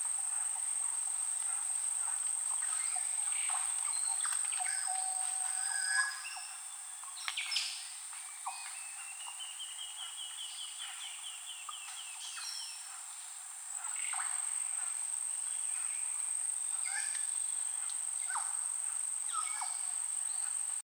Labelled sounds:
Band-tailed Oropendola (Cacicus latirostris)
- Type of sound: song